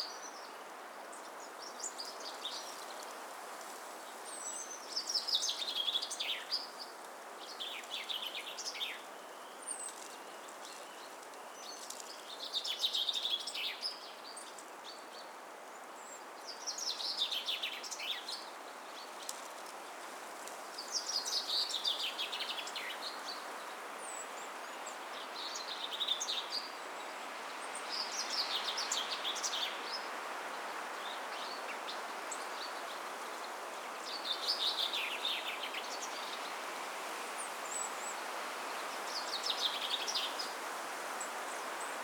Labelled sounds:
Common Chaffinch (Fringilla coelebs)
- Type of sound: song